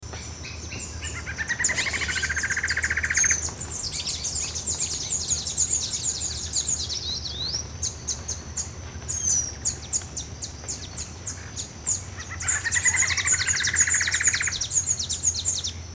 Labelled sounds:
Burnished-buff Tanager (Stilpnia cayana)
- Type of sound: duet, song
- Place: N of Esplanada, Bahia, Brazil
- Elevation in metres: 150
- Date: 2005-10-11 05:45